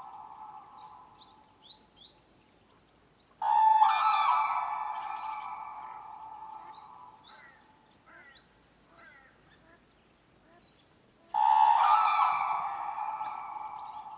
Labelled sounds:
Common Crane (Grus grus)
- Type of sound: call